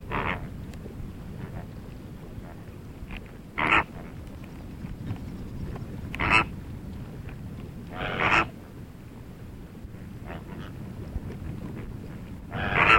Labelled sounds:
Greater Flamingo (Phoenicopterus roseus)
- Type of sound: call
- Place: Oman Wadi Darbat, Dhofar, Oman
- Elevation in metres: 280
- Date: 2013-02-08 01:00